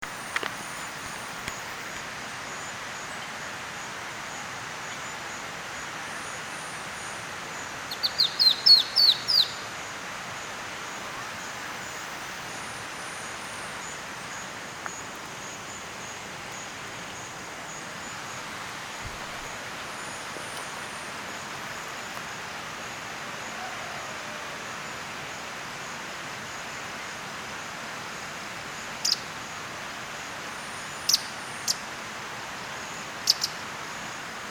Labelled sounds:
Black-throated Antbird (Myrmophylax atrothorax)
- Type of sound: song
- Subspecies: atrothorax
- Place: Ceima cachivera, Mitú, Colombia
- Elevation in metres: 100
- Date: 2016-04-07 06:30